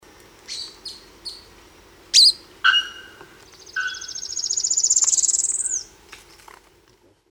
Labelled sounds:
Tropical Parula (Setophaga pitiayumi)
- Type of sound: song
- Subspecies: pitiayumi
- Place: Baía de Guaratuba. Rio São João, Brazil
- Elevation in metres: 0
- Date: 2002-08-28 12:14
- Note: Rio S‹o Jo‹o, c.15 km inland from mouth of bay. Low coastal forest on white sand